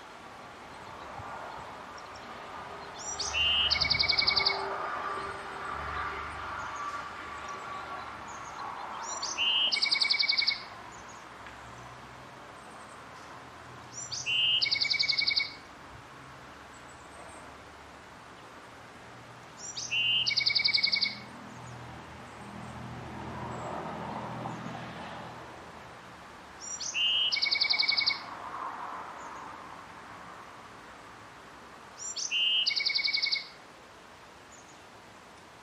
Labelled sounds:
Bewick's Wren (Thryomanes bewickii)
- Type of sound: song